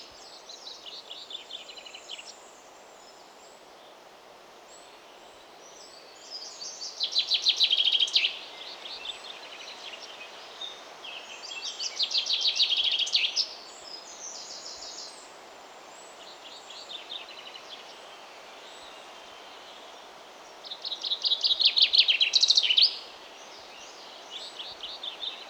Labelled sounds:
Common Chaffinch (Fringilla coelebs)
- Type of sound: song